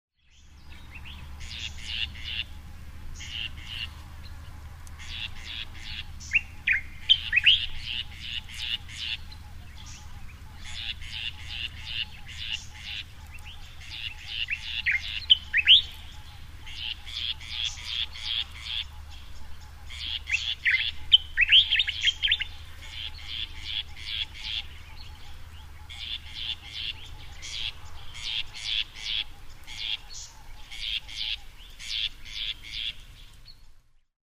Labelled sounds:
White-shouldered Black Tit (Melaniparus guineensis)
- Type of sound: call
- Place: Mole National Park, Ghana
- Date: 2022-03-15 18:00